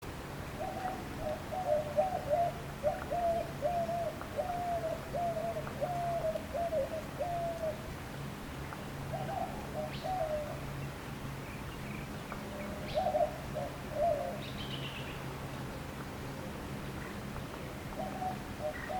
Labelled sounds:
White-winged Dove (Zenaida asiatica)
- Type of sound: song
- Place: Puerto Plata, Dominican Republic
- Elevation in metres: 60
- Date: 2015-01-24 10:30